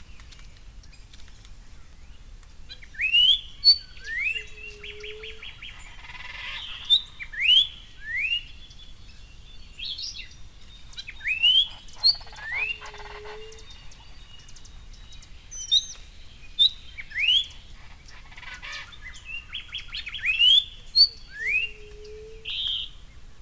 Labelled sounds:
Cinnamon-bellied Saltator (Saltator grandis)
- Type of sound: song